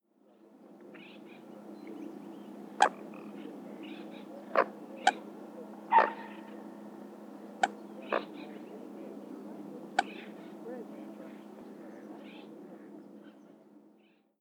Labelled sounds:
American Coot (Fulica americana)
- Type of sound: call
- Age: adult
- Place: Santa Margarita Lake, San Luis Obispo, California, United States
- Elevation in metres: 400
- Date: 2020-02-09 8:50
- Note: Recorded with Sennheiser ME 62 mic, in a 24 inch Roché Parabola, with a Marantz PMD 661 digital recorder